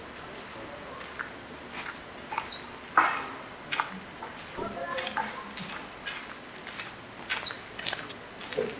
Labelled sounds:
Grey-hooded Warbler (Phylloscopus xanthoschistos)
- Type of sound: song
- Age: adult
- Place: Kalimpong, Darjeeling, West Bengal, India
- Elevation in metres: 1200
- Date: 2019-09-27 14:11